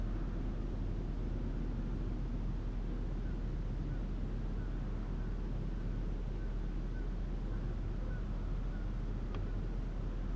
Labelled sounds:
Common Scoter (Melanitta nigra)
- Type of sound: nocturnal flight call
- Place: Radenac, Morbihan, Bretagne, France
- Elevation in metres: 100
- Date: 2020-10-23 00:30